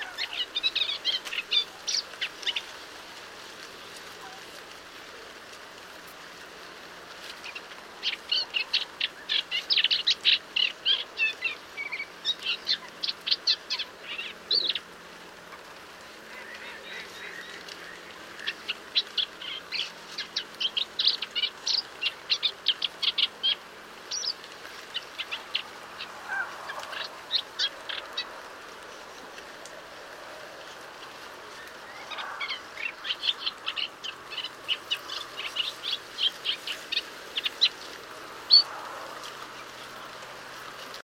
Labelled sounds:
Moustached Warbler (Acrocephalus melanopogon)
- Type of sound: song